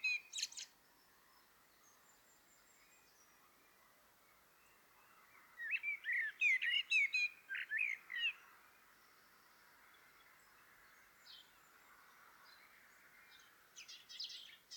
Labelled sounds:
Common Blackbird (Turdus merula)
- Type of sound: song